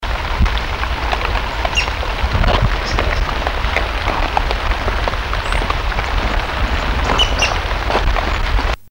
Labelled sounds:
Streak-capped Spinetail (Cranioleuca hellmayri)
- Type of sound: Song
- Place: Estacion San Lorenzo arriba (PNN Sierra Nevada de Santa Marta), Vereda San Lorenzo, Mpio San Lorenzo, Magdalena, Colombia
- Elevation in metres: 2300
- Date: 2000-11-02